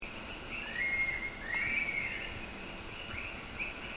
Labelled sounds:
Philippine Serpent Eagle (Spilornis holospilus)
- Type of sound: song
- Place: Negros; Mt. Canlaon, Philippines
- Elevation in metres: 1400
- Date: 2010-05-03
- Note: Previously published on AVoCet as AV10737. Certainty: 100%. ID determined by: not specifically indicated; recordist normally sees birds recorded and indicates if any question; distinctive in area. GPS: estimate from Google Earth. could be calls